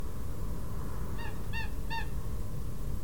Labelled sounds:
Eurasian Coot (Fulica atra)
- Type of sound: flight call, nocturnal flight call
- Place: Great Britain (near Hunmanby), North Yorkshire, England, United Kingdom
- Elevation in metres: 60
- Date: 2021-03-21 20:05